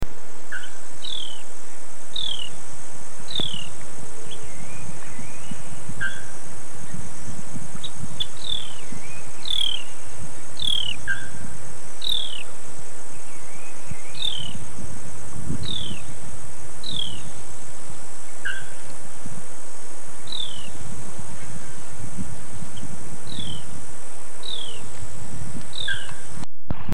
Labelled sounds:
Rufous-sided Crake (Laterallus melanophaius)
- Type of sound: call
- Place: Reserva Ecológica de Guapiaçu, RJ, Brazil
- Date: 2007-06-25 14:00